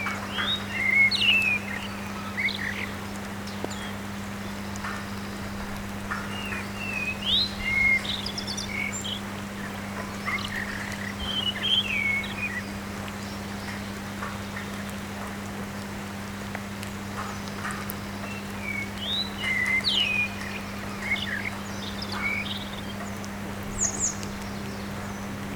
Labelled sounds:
White-throated Rock Thrush (Monticola gularis)
- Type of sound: song